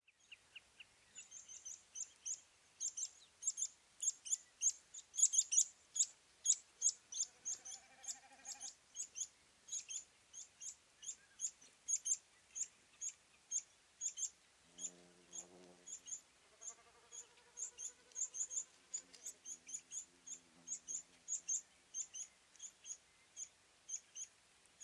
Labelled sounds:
Meadow Pipit (Anthus pratensis)
- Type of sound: call, flight call
- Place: Lawki Swamp, Biebrza NP, Gm. Trzcianne, moniecki, podlaskie, Poland
- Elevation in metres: 100
- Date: 2020-06-29 05:00